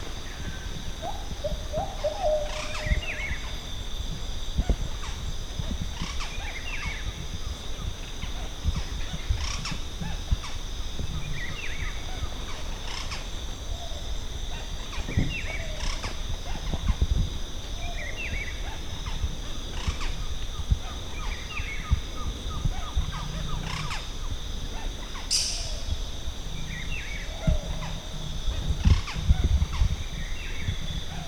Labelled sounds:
Black-bellied Cuckoo (Piaya melanogaster)
- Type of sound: call
- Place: Novo Airão, State of Amazonas, Brazil
- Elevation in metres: 30
- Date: 2016-05-14 07:00